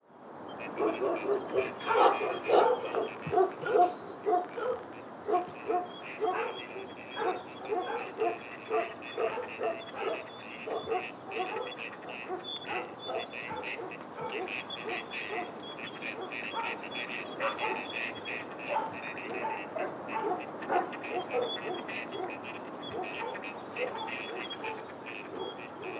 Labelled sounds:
Gadwall (Mareca strepera)
- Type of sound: flight call
- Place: Luz de Tavira, Tavira, Faro, Portugal
- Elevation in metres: 0
- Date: 2022-01-28 18:17